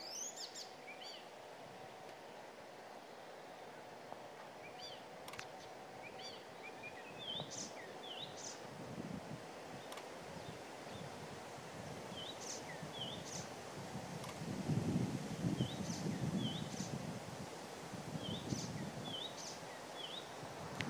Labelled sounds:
Blyth's Reed Warbler (Acrocephalus dumetorum)
- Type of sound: song